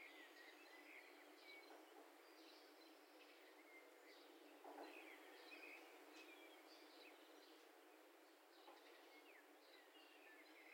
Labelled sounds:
House Sparrow (Passer domesticus)